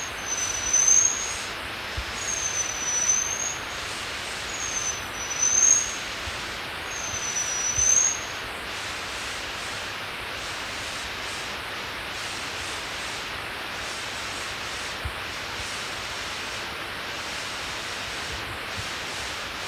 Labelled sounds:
Andean Laniisoma (Laniisoma buckleyi)